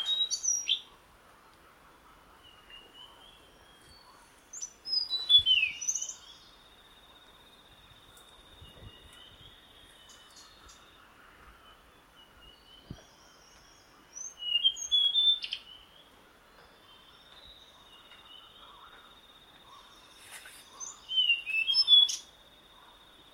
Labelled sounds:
Large Blue Flycatcher (Cyornis magnirostris)
- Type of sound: song